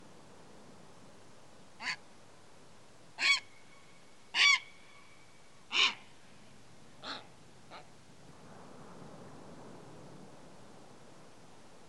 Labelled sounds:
Grey Heron (Ardea cinerea)
- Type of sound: nocturnal flight call
- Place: Ballyvoge, Cork, County Cork, Ireland
- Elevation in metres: 50
- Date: 2022-04-01 02:00